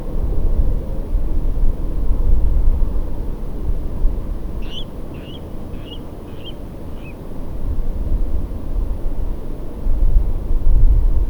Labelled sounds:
Water Rail (Rallus aquaticus)
- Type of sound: nocturnal flight call
- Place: Marki, Wołomin County, Masovian Voivodeship, Poland
- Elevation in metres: 80
- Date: 2020-05-18 01:00